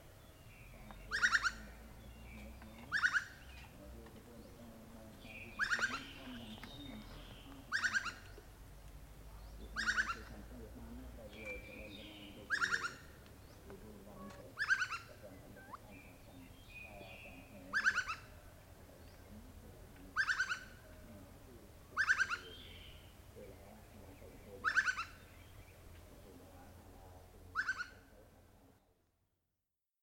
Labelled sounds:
Great Slaty Woodpecker (Mulleripicus pulverulentus)
- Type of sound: call